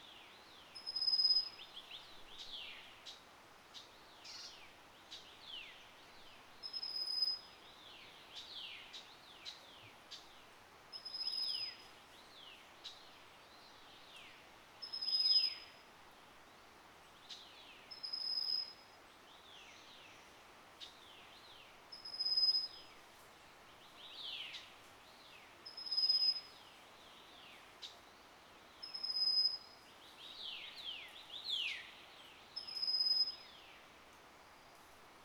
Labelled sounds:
Rufous-faced Warbler (Abroscopus albogularis)